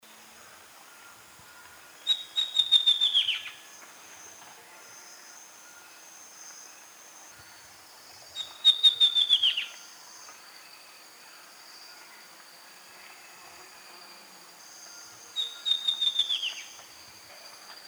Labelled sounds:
Southern Chestnut-tailed Antbird (Sciaphylax hemimelaena)
- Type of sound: song
- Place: Rio Chandless, Parque Estadual Chandless, Manoel Urbano, Acre, Brazil
- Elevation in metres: 180
- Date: 2008-02-16 6:51
- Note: DCB 601-6d